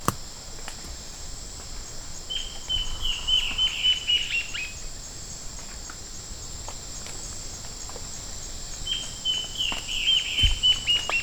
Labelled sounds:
Peruvian Warbling Antbird (Hypocnemis peruviana)
- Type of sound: song
- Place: Brazil
- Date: 2009-04-14
- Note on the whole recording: track T2087